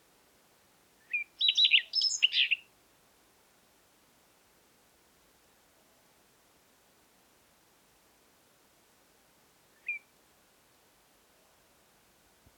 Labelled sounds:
Siberian Rubythroat (Calliope calliope)
- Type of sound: song